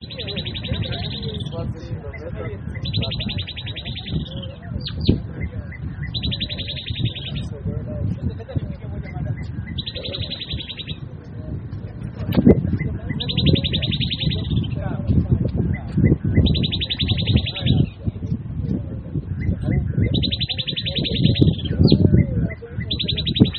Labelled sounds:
Grey-capped Warbler (Eminia lepida)
- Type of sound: song
- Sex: male
- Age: adult
- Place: Entrance Gate, Ngorongoro, Arusha Region, Tanzania
- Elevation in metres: 2200
- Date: 2024-01-25 8:09